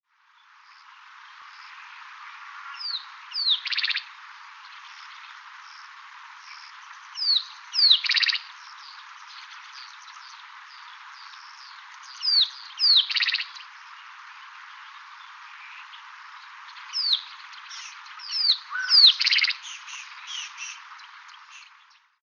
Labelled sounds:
Rattling Cisticola (Cisticola chiniana)
- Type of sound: call
- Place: Nairobi National Park (near Nairobi), Nairobi, Kenya
- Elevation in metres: 1600
- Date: 2016-02-07 14:00
- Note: Habitat: Bird perched on Balanites sp., close to Athi Basin